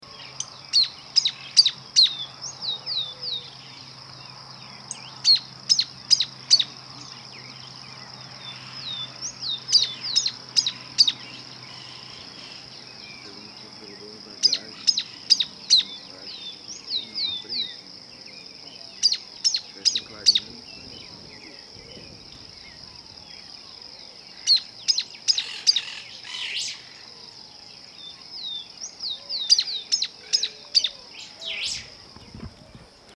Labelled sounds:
Little Thornbird (Phacellodomus sibilatrix)
- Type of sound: song
- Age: adult
- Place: Barra do Quaraí, Rio Grande do Sul, Brazil
- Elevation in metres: 50
- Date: 2019-11-25 07:00